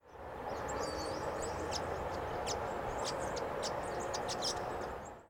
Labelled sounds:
African Citril (Crithagra citrinelloides)
- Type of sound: call
- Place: Lake Cheleleka, Ethiopia
- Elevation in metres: 1900
- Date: 2019-03-30 07:00
- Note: Short cut of quiet calls from large flock feeding on seeding weeds in rank field